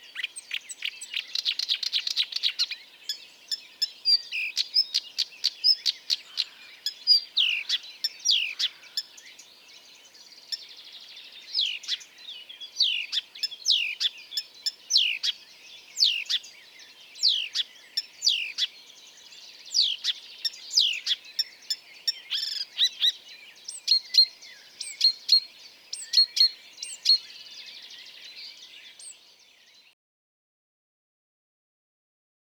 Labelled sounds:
Marsh Warbler (Acrocephalus palustris)